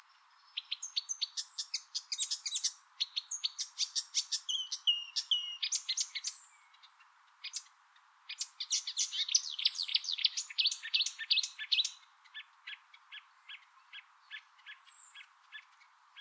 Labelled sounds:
Marsh Warbler (Acrocephalus palustris)
- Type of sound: song
- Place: Dahme-Spreewald (near Heidesee), Brandenburg, Germany
- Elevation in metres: 40
- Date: 2020-06-05 06:42